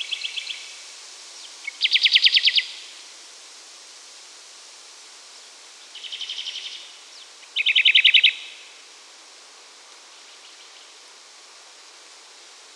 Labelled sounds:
Radde's Warbler (Phylloscopus schwarzi)
- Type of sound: song